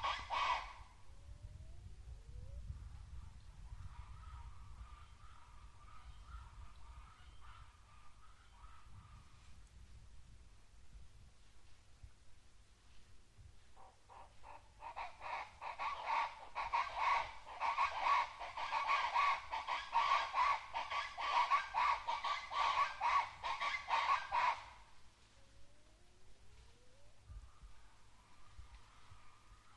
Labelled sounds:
Rufous-headed Chachalaca (Ortalis erythroptera)
- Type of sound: song